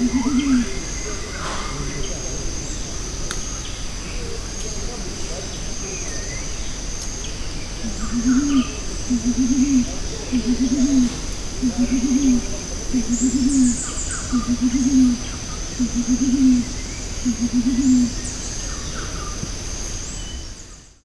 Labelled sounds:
Zoe's Imperial Pigeon (Ducula zoeae)
- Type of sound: song